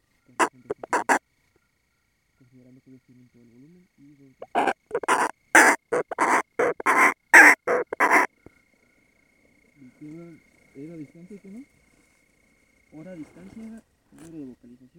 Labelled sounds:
Townsend's Shearwater (Puffinus auricularis)
- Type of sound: call